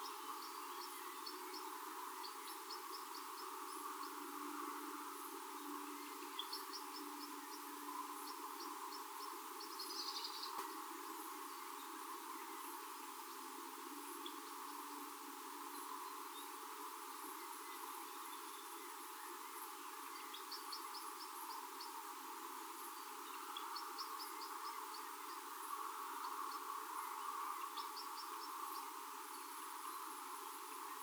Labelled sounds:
Common Blackbird (Turdus merula)